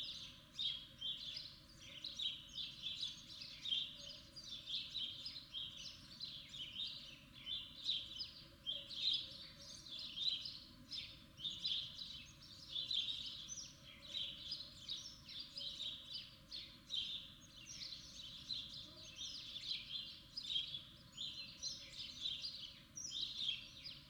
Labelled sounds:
House Sparrow (Passer domesticus)